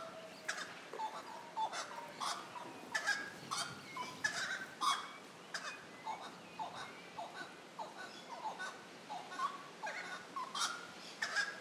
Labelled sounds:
Grey-cowled Wood Rail (Aramides cajaneus)
- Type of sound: song